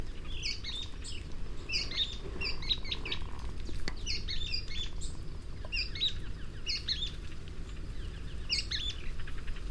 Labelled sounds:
Sooty-fronted Spinetail (Synallaxis frontalis)
- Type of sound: song
- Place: Lapa Grande State Park, Montes Claros, Minas Gerais, Brazil
- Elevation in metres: 850
- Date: 2018-07-04 07:30